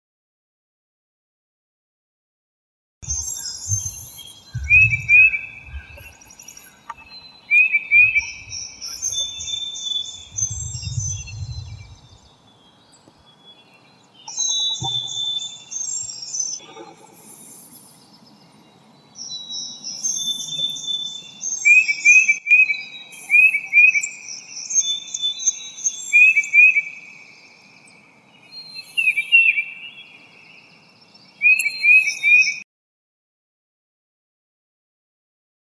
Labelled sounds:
Tufted Titmouse (Baeolophus bicolor)
- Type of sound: song
- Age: adult
- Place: Kiantone (near Jamestown), Chautauqua County, New York, United States
- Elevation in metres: 460
- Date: 2020-05-18 05:30
- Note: Normalized to -3db. High Pass filter at 250hz & Noise Reduction. Background Species: Song Sparrow, Black-capped Chickadee, American Crow